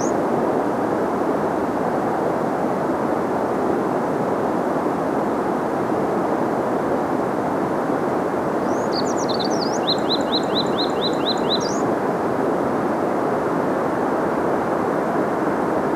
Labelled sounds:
Olive-backed Pipit (Anthus hodgsoni)
- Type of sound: song